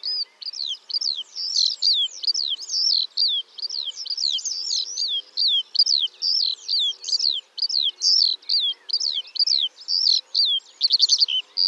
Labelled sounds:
Eurasian Skylark (Alauda arvensis)
- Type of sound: song